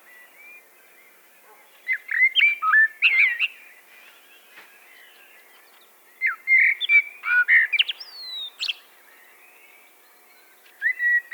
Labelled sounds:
Common Blackbird (Turdus merula)